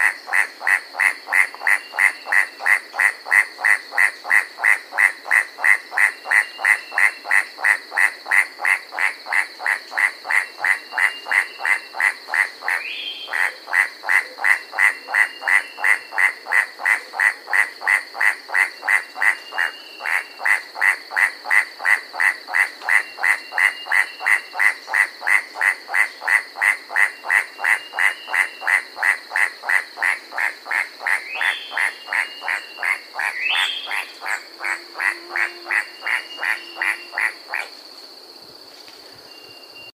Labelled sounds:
White-striped Forest Rail (Rallicula leucospila)
- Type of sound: song